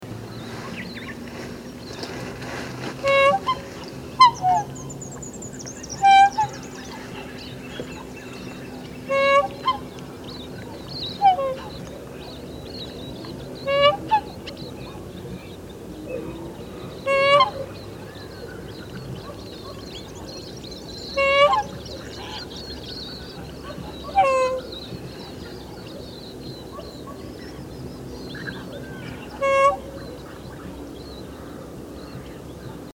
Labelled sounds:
Black Swan (Cygnus atratus)
- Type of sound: call
- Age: adult
- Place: Bakers Beach, Tasmania, Australia
- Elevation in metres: 10
- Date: 2020-06-29 10:00